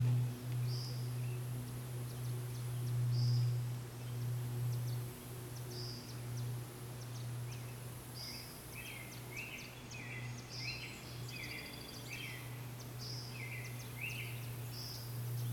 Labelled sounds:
Song Sparrow (Melospiza melodia)
- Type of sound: call, song
- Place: Beaver Brook Great Meadow, Hollis, Hillsborough County, New Hampshire, United States
- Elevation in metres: 60
- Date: 2018-07-13 16:00
- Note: Identified as a fledgling song sparrow, making a repeated buzzy 'beee' sound. Not the best quality but I figured it would be worth contributing